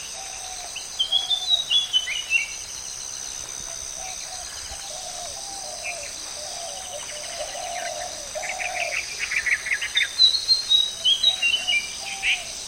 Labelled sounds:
White-browed Fantail (Rhipidura aureola)
- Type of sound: song
- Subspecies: compressirostris
- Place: Sigiriya forest, Sri Lanka
- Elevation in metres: 200
- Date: 2014-12-11 07:00